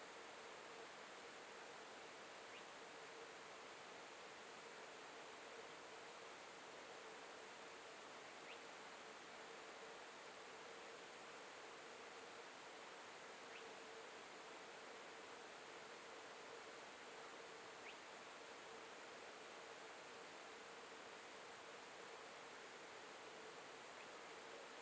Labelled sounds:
Spotted Crake (Porzana porzana)
- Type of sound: nocturnal flight call
- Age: adult
- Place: Dubrava, Brescki rajon, Brest Region, Belarus
- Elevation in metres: 160
- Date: 2021-06-09 02:45
- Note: Is it Common Quail's call?